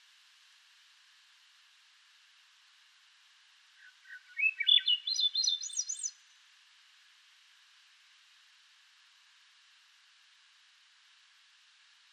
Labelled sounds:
Swainson's Thrush (Catharus ustulatus)
- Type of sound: song